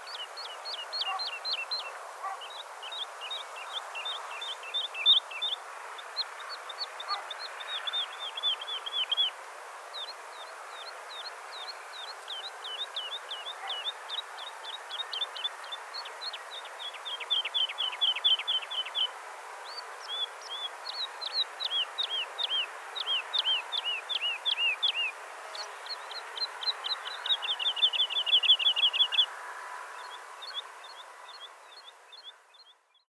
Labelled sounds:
Woodlark (Lullula arborea)
- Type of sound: song